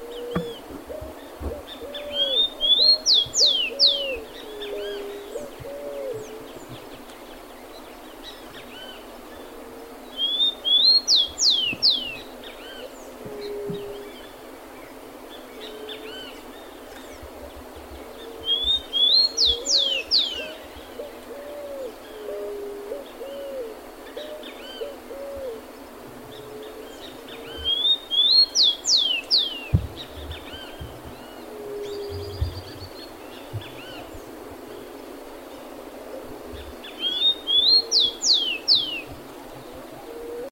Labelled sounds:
Rufous-collared Sparrow (Zonotrichia capensis)
- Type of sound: song